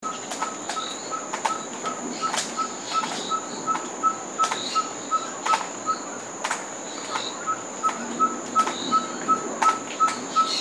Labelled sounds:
Ferruginous Pygmy Owl (Glaucidium brasilianum)
- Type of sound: call
- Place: Mariato District (near Santiago), Provincia de Veraguas, Panama
- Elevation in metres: 20
- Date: 2019-09-05 09:00
- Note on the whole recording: Bird recorded off deck of AirBnB overlooking Torio River. It initially vocalized on its own accord and I kept it going by whistle-calling. Several sp. were harassing the owl